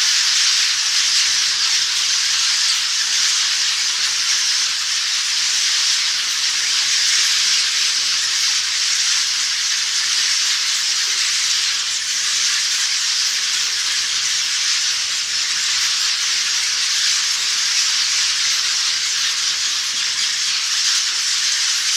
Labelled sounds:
Plume-toed Swiftlet (Collocalia affinis)